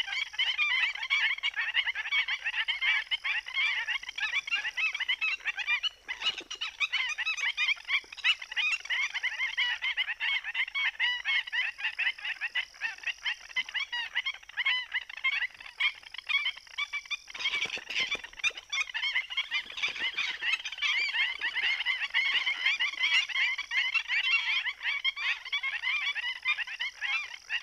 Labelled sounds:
Black-winged Stilt (Himantopus himantopus)